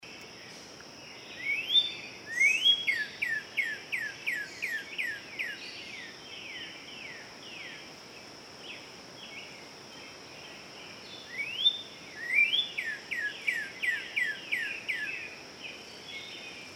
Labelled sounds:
Northern Cardinal (Cardinalis cardinalis)
- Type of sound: song
- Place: Central Park, Manhattan, New York City, United States
- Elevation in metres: 20
- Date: 2014-08-01 05:00